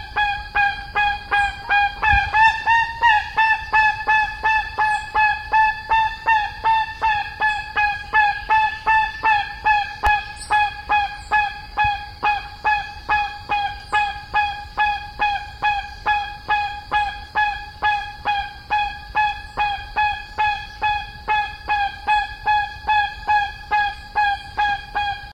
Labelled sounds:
Crested Guan (Penelope purpurascens)
- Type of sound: call